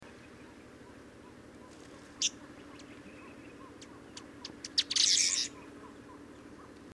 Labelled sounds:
Rüppell's Weaver (Ploceus galbula)
- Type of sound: male singing close to nest, moulting into summer plumage
- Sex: male
- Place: Ain Hamran, Oman
- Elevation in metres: 50
- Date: 2010-01-31 08:00
- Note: best I have